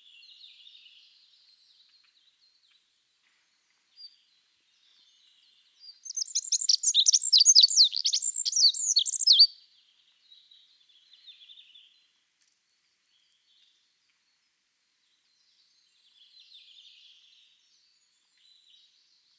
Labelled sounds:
Olive-backed Pipit (Anthus hodgsoni)
- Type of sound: song